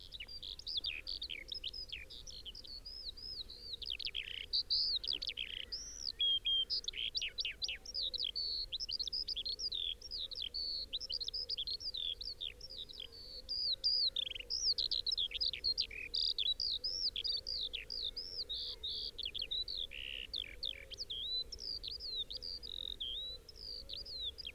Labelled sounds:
Eurasian Skylark (Alauda arvensis)
- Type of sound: song
- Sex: male
- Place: Ryedale District (near West Lutton), North Yorkshire, England, United Kingdom
- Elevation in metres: 120
- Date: 2015-07-05 05:40